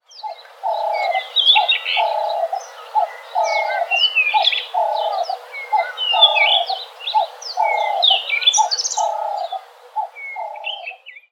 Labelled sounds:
Ring-necked Dove (Streptopelia capicola)
- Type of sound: song
- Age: adult
- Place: JB Marks Local Municipality (near Potchefstroom), Southern DC, North West, South Africa
- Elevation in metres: 1300
- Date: 2020-10-09 05:00
- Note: Calling early morning from small factory area outside Potchefstroom